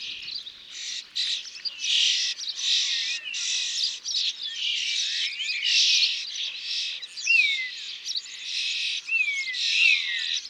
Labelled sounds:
Spotless Starling (Sturnus unicolor)
- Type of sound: alarm call, call, song
- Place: Zaragoza (near Juslibol), Zaragoza, Aragon, Spain
- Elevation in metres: 220
- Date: 2022-05-23 15:00